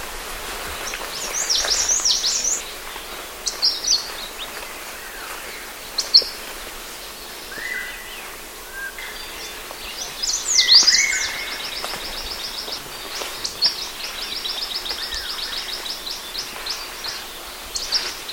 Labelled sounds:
Claudia's Leaf Warbler (Phylloscopus claudiae)
- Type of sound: song
- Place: Foping Nature Reserve, Qinling Mountains, Shaanxi, China
- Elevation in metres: 1600
- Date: 2015-05-27 08:00